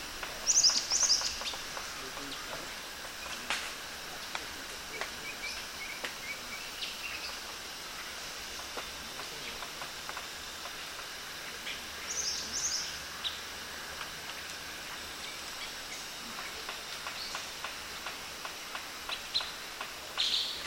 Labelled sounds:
Bar-winged Flycatcher-shrike (Hemipus picatus)
- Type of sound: song
- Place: The Gap, Selangor, Malaysia
- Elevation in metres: 900
- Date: 2013-09-11 14:00